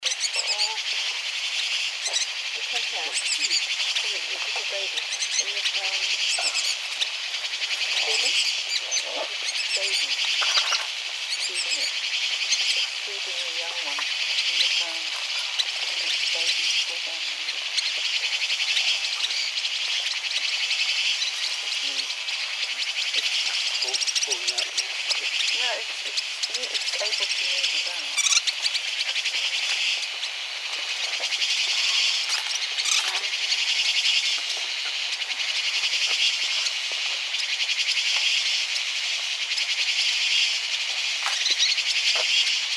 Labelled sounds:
Black-chinned Yuhina (Yuhina nigrimenta)
- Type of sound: call
- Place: Emei Feng, Fujian, China
- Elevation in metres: 1000
- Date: 2014-05-14 08:13
- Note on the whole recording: Same birds as XC186692